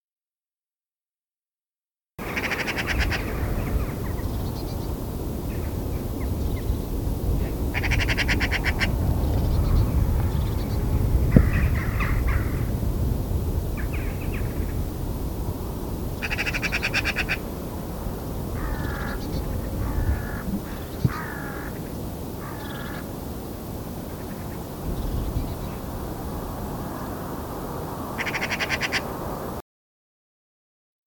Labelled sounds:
Eurasian Magpie (Pica pica)
- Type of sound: alarm call
- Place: Bird Safari Sweden's Buzzard Hide in Salbohed, Sweden
- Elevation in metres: 70
- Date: 2021-02-12 12:00
- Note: Recorded with my ZOOM H5 Handy Recorder. High Pass Filter applied with Audacity. Think this is a warning call. A group sitting in the tree start calling when a Hooded Crow approach the tree